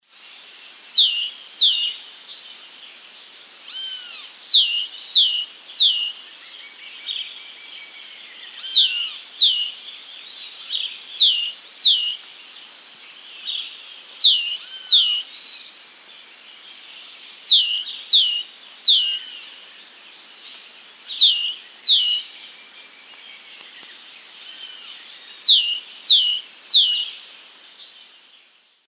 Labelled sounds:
Sombre Hummingbird (Eupetomena cirrochloris)
- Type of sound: song
- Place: Ubatuba. Fazenda Cambucá, Brazil
- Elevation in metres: 30
- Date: 1998-01-11 06:17
- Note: On telephone wire at the edge of humid forest